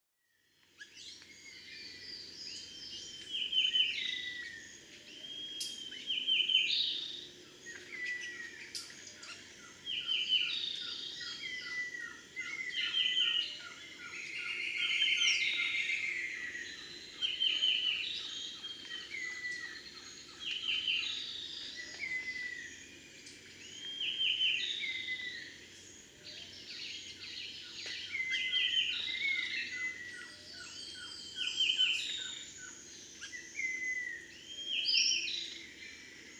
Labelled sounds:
Ashy-headed Greenlet (Hylophilus pectoralis)
- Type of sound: song
- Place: AM Suriname Peperpot, Commewijne
- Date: 2007-03-14